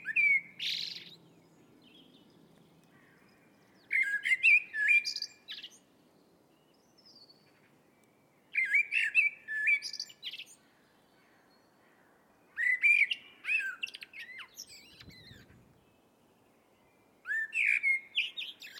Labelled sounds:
Common Blackbird (Turdus merula)
- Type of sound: song